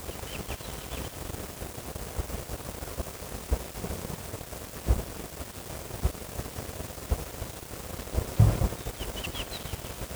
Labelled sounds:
Red-flanked Bluetail (Tarsiger cyanurus)
- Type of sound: song
- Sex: male
- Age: adult
- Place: Kuhmo (near Kuikka), Kehys-Kainuu, Kainuu, Finland
- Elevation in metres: 260
- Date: 2023-07-06 02:39